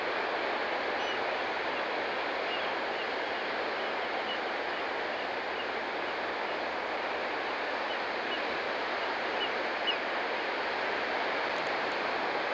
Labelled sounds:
Eurasian Oystercatcher (Haematopus ostralegus)
- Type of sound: nocturnal flight call
- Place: Île-de-Sein, Finistère, Bretagne, France
- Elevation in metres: 0
- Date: 2019-10-06 01:00